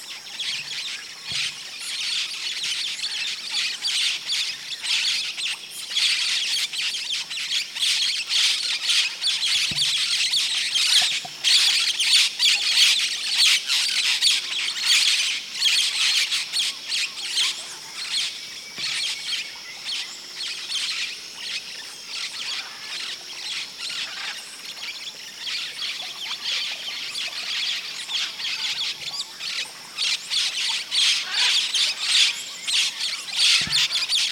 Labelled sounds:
Blue-headed Parrot (Pionus menstruus)
- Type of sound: song